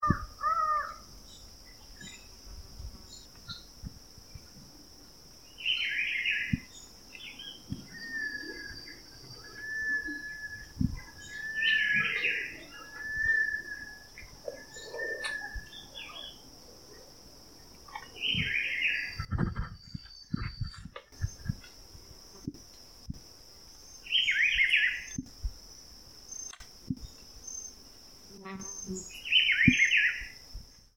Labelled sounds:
Rufous-browed Peppershrike (Cyclarhis gujanensis)
- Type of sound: song
- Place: Quintana Roo, Coba Ruins, Mexico
- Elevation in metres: 20
- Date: 2019-02-10 09:00
- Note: first raptor is Collared Forest-Falcon or Laughing Falcon; whistle is Gray Hawk; also Social Flycatcher